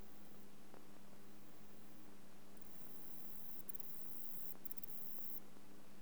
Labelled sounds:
Blackish Meadow Katydid (Conocephalus semivittatus)
- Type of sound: calling song
- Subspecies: semivittatus
- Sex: male
- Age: adult
- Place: New South Wales, Sydney, Australia
- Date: 1983-02-05 19:00
- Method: studio recording
- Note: Filename: cose8213_250.wav; light: position-detection lamp?; tape no.: R83-1; freisitzend, Mikroentfernung 8 cm; im Hintergrund CH4169 (Conocephalus albescens) singend (alternierend)